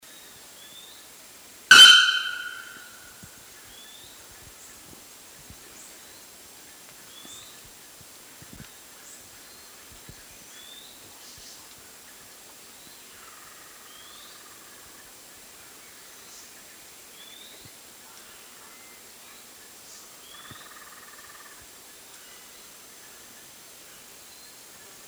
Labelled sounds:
Bare-throated Bellbird (Procnias nudicollis)
- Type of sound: song
- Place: Road to Remanso, Lençóis, Chapada Diamantina, BA, Brazil
- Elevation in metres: 400
- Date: 1997-07-22 09:15